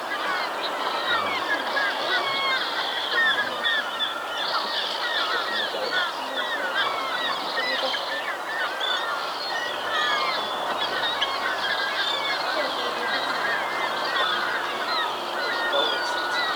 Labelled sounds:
Glaucous Gull (Larus hyperboreus)
- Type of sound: call, flight call, song
- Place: Grundarfjörður, Iceland
- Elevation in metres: 0
- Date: 2018-07-17 22:00